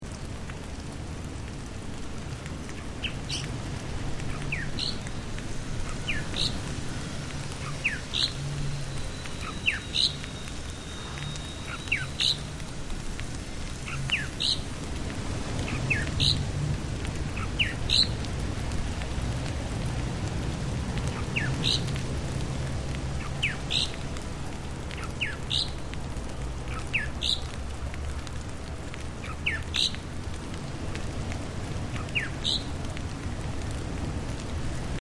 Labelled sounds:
San Cristobal Mockingbird (Mimus melanotis)
- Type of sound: song
- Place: Puerto Baquerizo Moreno, Galapagos, Ecuador
- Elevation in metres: 5
- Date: 2011-04-08 09:45
- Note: Same bird and recording session as XC114151 - but bird has moved a little closer to my position